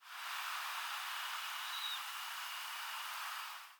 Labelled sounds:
Dunlin (Calidris alpina)
- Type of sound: nocturnal flight call
- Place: Ventotene, Provincia di Latina, Lazio, Italy
- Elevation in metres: 30
- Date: 2021-10-26 21:40